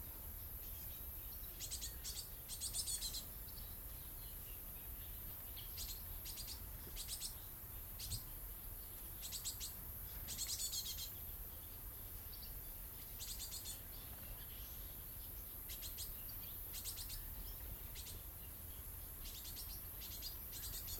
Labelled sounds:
Great Tit (Parus major)
- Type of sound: begging call